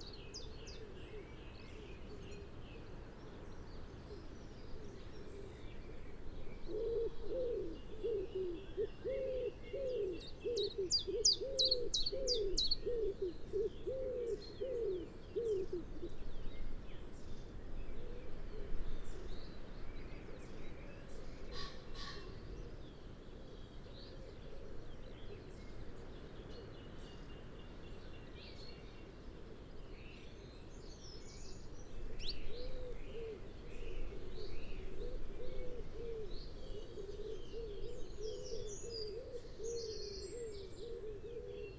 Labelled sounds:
Common Chiffchaff (Phylloscopus collybita)